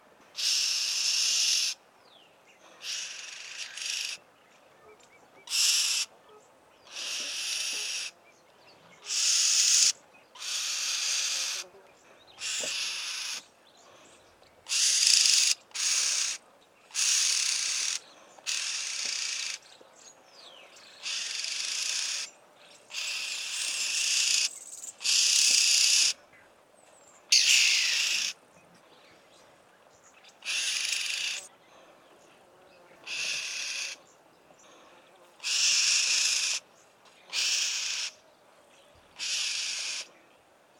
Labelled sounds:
Red-billed Oxpecker (Buphagus erythrorynchus)
- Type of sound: call
- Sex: male
- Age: adult
- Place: Makana Local Municipality (near Fort Brown), Western District, Eastern Cape, South Africa
- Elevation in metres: 650
- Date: 2022-04-20 12:00
- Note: A small flock of Red-billed Oxpeckers were calling from the top of a herd of cattle in a camp near the roadside in autumn on a calm morning